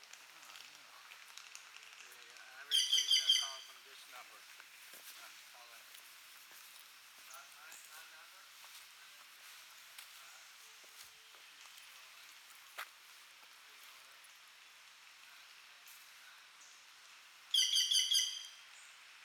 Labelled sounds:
Green Jay (Cyanocorax luxuosus)
- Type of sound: call
- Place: ZooMAT, Tuxtla Gutiérrez, Chiapas, Mexico
- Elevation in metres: 700
- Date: 2017-10-24 09:00